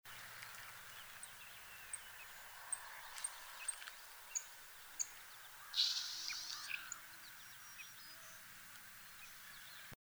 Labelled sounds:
Nelson's Sparrow (Ammospiza nelsoni)
- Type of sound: flight song, song
- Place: Mount Desert Island (near Southwest Harbor), Hancock County, Maine, United States
- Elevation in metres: 0
- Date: 2021-07-07 05:36